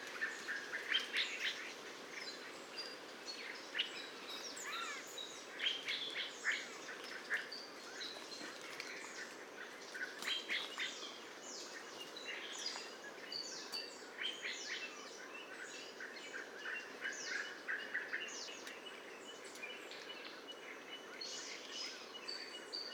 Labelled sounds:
Baumann's Olive Greenbul (Phyllastrephus baumanni)
- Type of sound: song